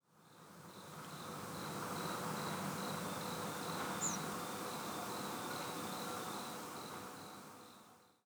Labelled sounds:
Olive-backed Pipit (Anthus hodgsoni)
- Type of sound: call, nocturnal flight call
- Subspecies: hodgsoni
- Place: Tianlin Community, Shanghai, China
- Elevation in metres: 10
- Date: 2022-11-08 04:25